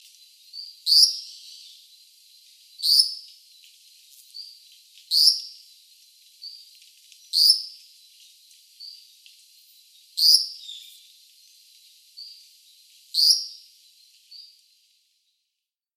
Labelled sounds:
Yellow-olive Flatbill (Tolmomyias sulphurescens)
- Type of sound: song
- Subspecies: sulphurescens
- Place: Reserva Ecológica de Guapi Açu (REGUA), RJ, Brazil
- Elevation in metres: 30
- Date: 2015-09-05 15:30